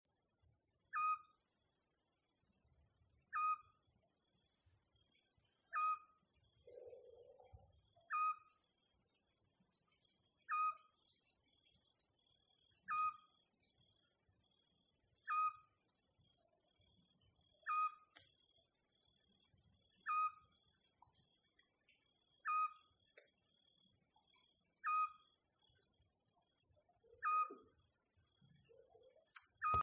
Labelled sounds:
Eurasian Scops Owl (Otus scops)
- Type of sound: begging call, call, song
- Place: Campo de Gibraltar (near Los Barrios), Cádiz, Andalucía, Spain
- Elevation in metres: 30
- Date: 2020-08-14 22:30